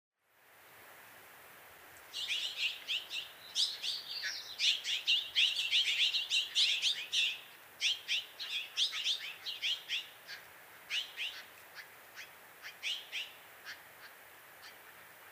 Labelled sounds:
Mexican Jay (Aphelocoma wollweberi)
- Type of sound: call, flight call
- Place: Upper Cave Creek, Chiricahua Mountains, Cochise County, Arizona, United States
- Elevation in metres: 1700
- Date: 2015-03-31 09:54